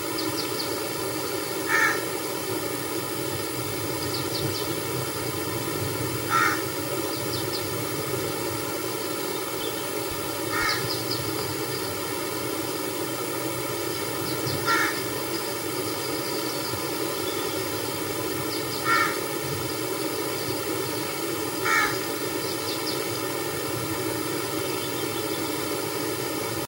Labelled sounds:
House Crow (Corvus splendens)
- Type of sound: call